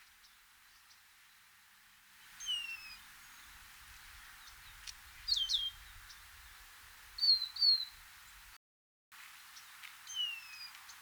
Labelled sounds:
Lesser Goldfinch (Spinus psaltria)
- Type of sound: song
- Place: Sweetwater Wetlands, Pima County, Arizona, United States
- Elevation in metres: 700
- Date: 2017-03-11 17:00
- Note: This is a portion of the recording I made. The descending note occurred twice, with several of the two note calls in between. I cut out those two note calls because of redundancy. I left a silence so you can hear where I removed these calls. The bird may be making both sounds. If not, I'd like to know the identity of the bird with the descending note in particular. I removed some background noise. Area is riparian ponds, cottonwoods, mesquite, bulrushes. The bird(s) appear to have been in the bulrushes, although I am not certain. The day was sunny and warm. Disjunct song